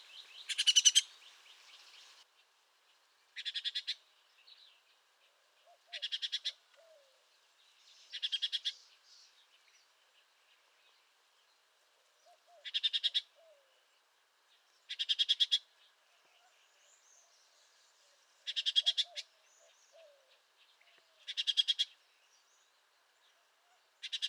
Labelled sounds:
Bullock's Oriole (Icterus bullockii)
- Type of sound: begging call